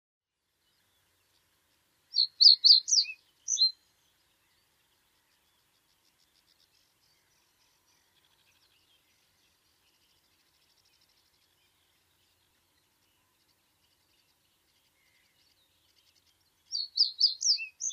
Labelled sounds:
Common Reed Bunting (Emberiza schoeniclus)
- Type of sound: song
- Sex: male
- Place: Doelpolder, Doel, Oost-Vlaanderen, Belgium
- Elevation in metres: 0
- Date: 2021-06-16 05:15